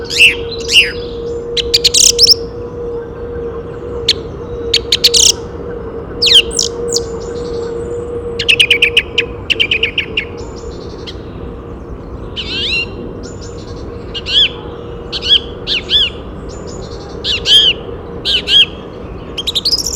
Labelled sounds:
Song Thrush (Turdus philomelos)
- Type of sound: song, traffic noise
- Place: Great Britain (near Saint Mellons), Cardiff, Wales, United Kingdom
- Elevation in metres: 10
- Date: 2024-01-06 08:50